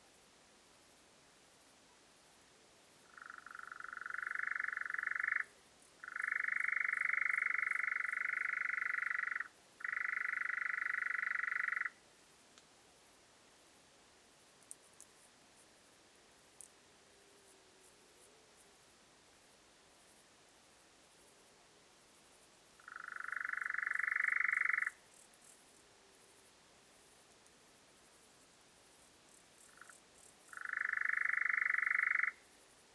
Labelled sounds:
European Nightjar (Caprimulgus europaeus)